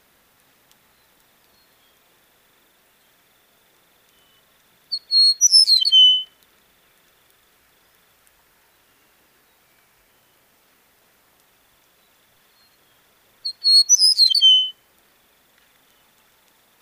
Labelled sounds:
Eastern Meadowlark (Sturnella magna)
- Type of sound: song